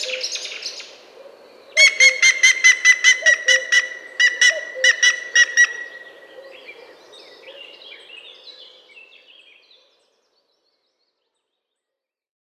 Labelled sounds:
Grey-headed Woodpecker (Picus canus)
- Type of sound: song